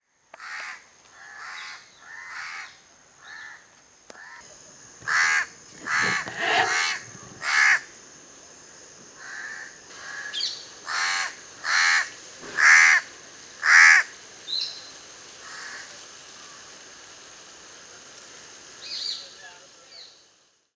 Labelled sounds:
House Crow (Corvus splendens)
- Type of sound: call
- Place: Elathur, Kozhikode, Kerala, India
- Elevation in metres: 10
- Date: 2022-02-24 11:30